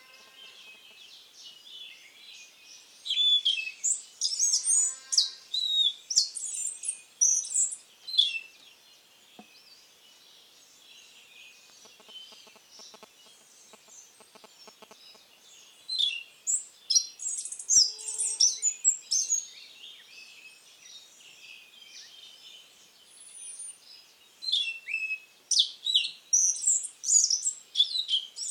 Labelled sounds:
Andean Slaty Thrush (Turdus nigriceps)
- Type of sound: call